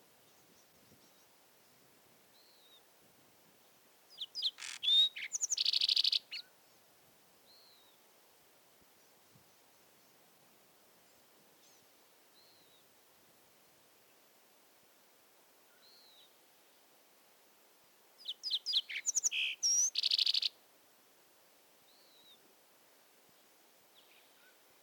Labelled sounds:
Lark Sparrow (Chondestes grammacus)
- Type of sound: song